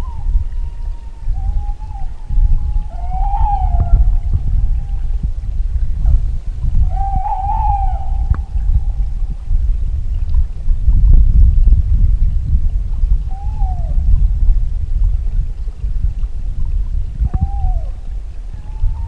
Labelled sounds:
Tawny Owl (Strix aluco)